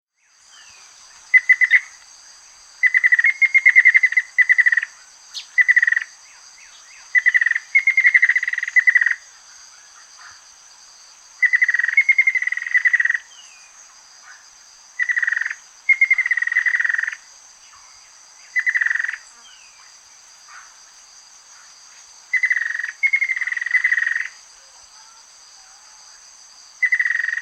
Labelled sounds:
Black-and-white Antbird (Myrmochanes hemileucus)
- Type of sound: song
- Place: Explornapo, Loreto, Peru
- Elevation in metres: 120
- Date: 2010-07-25 17:45